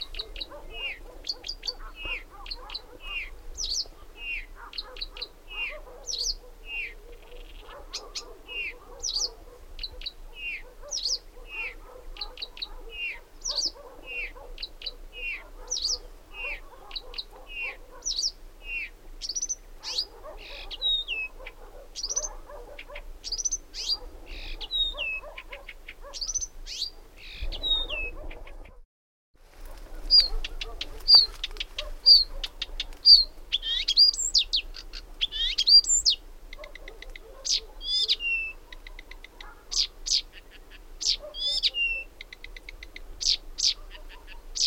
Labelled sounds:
Blyth's Reed Warbler (Acrocephalus dumetorum)
- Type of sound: song